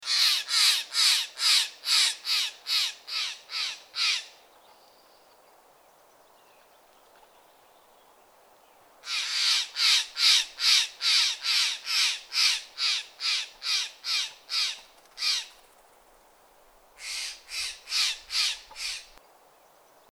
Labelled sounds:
Steller's Jay (Cyanocitta stelleri)
- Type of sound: call
- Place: Green Valley Campground, San Bernardino County, California, United States
- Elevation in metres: 2200
- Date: 2015-05-09 12:25